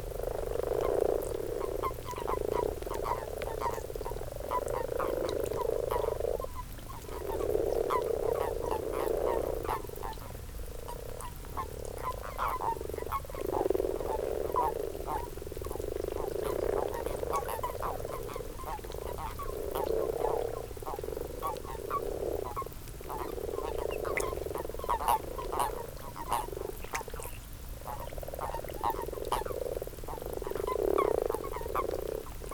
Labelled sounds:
Common Frog (Rana temporaria)
- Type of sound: advertisement call